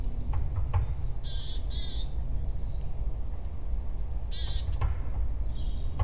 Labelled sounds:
Willow Tit (Poecile montanus)
- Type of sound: call
- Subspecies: kleinschmidti
- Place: Bagmere Nature Reserve, Cheshire, United Kingdom
- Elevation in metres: 70
- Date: 2019-02-11 13:30